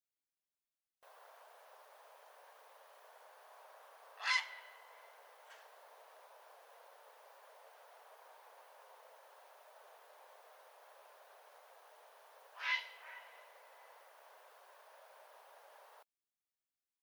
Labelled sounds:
Grey Heron (Ardea cinerea)
- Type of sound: nocturnal flight call
- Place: Poznań, Poznań, Wielkopolskie, Poland
- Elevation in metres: 80
- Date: 2020-05-30 01:00